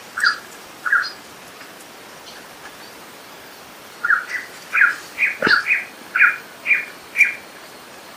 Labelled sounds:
Mato Grosso Antbird (Cercomacra melanaria)
- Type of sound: song
- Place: Miranda, Mato Grosso do Sul, Brazil
- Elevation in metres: 130
- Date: 2019-03-04 16:17